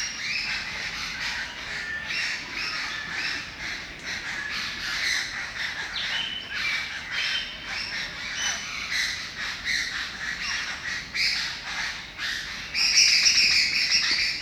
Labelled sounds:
Jungle Babbler (Argya striata)
- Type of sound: call